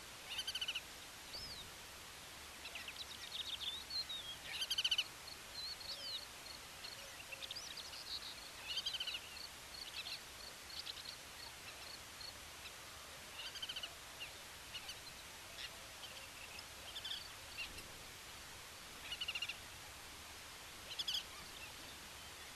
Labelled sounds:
Collared Pratincole (Glareola pratincola)